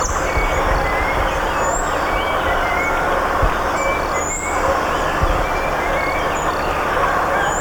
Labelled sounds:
Rusty-breasted Cuckoo (Cacomantis sepulcralis)
- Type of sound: song
- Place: Bedugul, Bali, Indonesia
- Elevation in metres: 1100
- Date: 1997-08-05